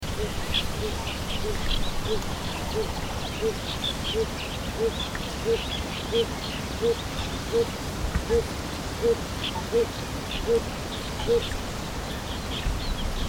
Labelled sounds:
Von Schrenck's Bittern (Ixobrychus eurhythmus)
- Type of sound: song
- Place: Fujin Hei Yupao National Wetlands Park, Heilongjiang, China
- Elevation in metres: 60
- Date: 2012-07-03 15:20
- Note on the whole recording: A common species at this location, found throughout the reserve in the flooded reedbeed. The song is quiet but carries a long way. This bird, though not seen calling, was probably only about 25m away